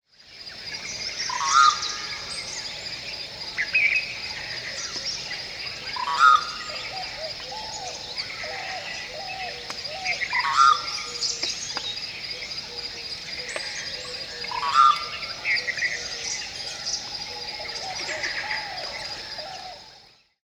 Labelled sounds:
Rufous Treepie (Dendrocitta vagabunda)
- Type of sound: song
- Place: Bardiya National Park, Bardiya, Lumbini Province, Nepal
- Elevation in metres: 170
- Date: 2023-02-26 11:00